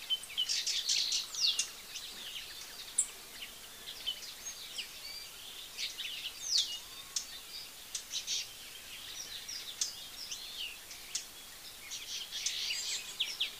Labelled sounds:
Common Linnet (Linaria cannabina)